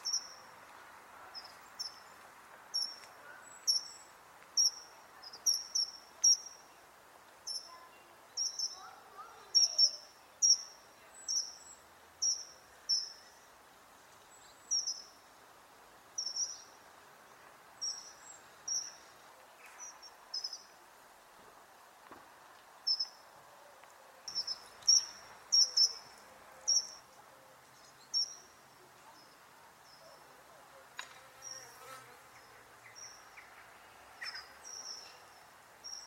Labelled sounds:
Dunnock (Prunella modularis)
- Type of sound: call
- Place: Brederolaan, Eindhoven, Noord-Brabant, Netherlands
- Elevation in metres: 20
- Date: 2021-09-22 09:34